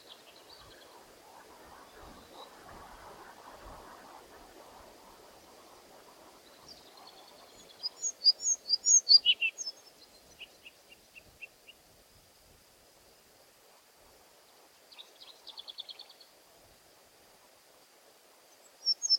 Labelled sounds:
Semicollared Flycatcher (Ficedula semitorquata)
- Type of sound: song